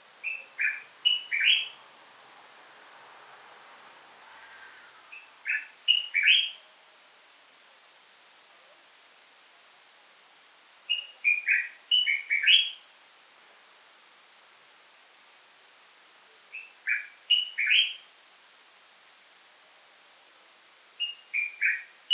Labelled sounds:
Common Bulbul (Pycnonotus barbatus)
- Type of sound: song